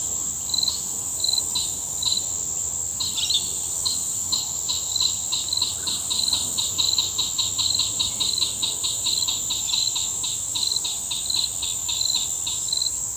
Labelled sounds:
Lewin's Rail (Lewinia pectoralis)
- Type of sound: call
- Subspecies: pectoralis
- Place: Bilambil Heights, New South Wales, Australia
- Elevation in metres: 0
- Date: 2020-10-20 18:29